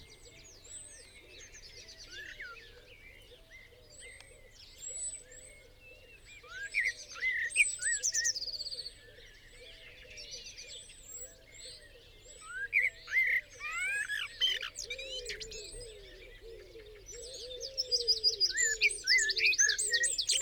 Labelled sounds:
Common Blackbird (Turdus merula)